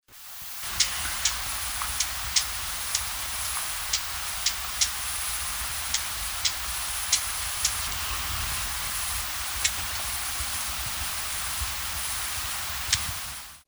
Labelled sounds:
Flame-throated Sunangel (Heliangelus micraster)
- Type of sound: call, foraging calls
- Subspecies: micraster
- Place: Loja: Cajanuma, Ecuador
- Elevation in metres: 2750